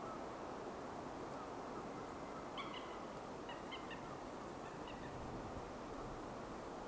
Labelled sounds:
Common Moorhen (Gallinula chloropus)
- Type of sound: call, flight call, nocturnal flight call
- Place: Filey, North Yorkshire, England, United Kingdom
- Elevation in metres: 40
- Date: 2021-02-22 22:50